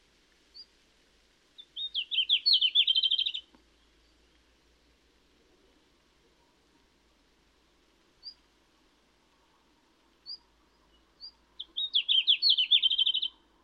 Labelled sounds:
Red-flanked Bluetail (Tarsiger cyanurus)
- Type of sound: song